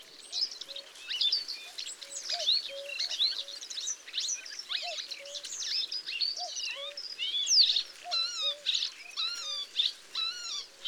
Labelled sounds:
Paddyfield Warbler (Acrocephalus agricola)
- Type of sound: song
- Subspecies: capistratus
- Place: Astrakhanka, Kazakhstan
- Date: 2011-05-12 06:45